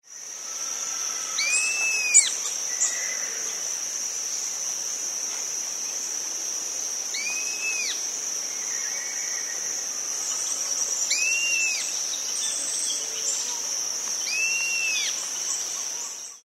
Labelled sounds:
Rusty-margined Flycatcher (Myiozetetes cayanensis)
- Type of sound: call
- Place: Eco Hotel Los Lagos, Marsella, Risaralda, Colombia
- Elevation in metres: 1600
- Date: 2019-02-17 11:30